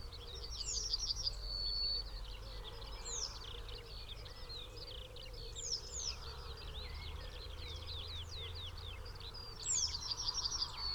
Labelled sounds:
Western Yellow Wagtail (Motacilla flava)